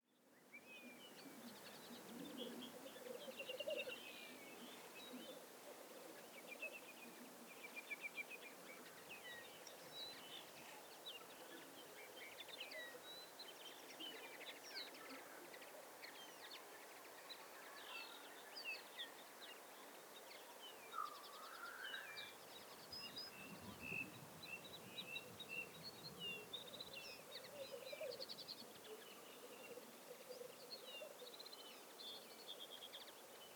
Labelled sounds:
Black Grouse (Lyrurus tetrix)
- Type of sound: song
- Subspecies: tetrix
- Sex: male
- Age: adult
- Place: BOTRANGE Signal de Botrange (near Waimes), Liège, Wallonie, Belgium
- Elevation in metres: 700
- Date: 2021-04-17 07:30
- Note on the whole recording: Presumably the last native Belgian Black Grouse, returning to the historical lek on a daily basis contrary to the Swedish reintroduced birds which spread all over the Hautes-Fagnes area. Usually inaudible, this time the NE-wind dragged the sound all the way to the vantage point which was approximately 700m to where the bird was posed. Recorded with an Olympus LS-P4 and the Sennheiser ME66 + K6 power module. Probably the only modern sound recording of a Black Grouse from Belgian soil